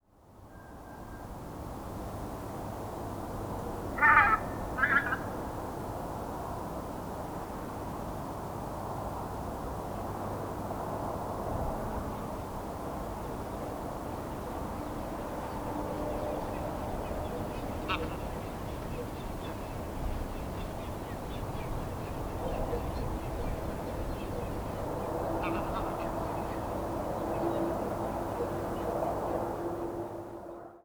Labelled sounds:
Tundra Bean Goose (Anser serrirostris)
- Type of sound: nocturnal flight call
- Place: Tartu, Tartu City, Tartu maakond, Estonia
- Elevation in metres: 70
- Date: 2023-03-27 23:00